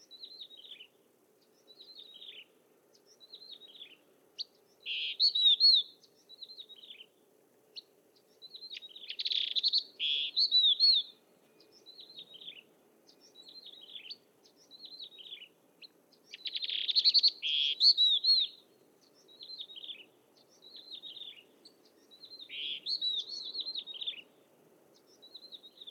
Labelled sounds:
Vinous-throated Parrotbill (Sinosuthora webbiana)
- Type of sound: call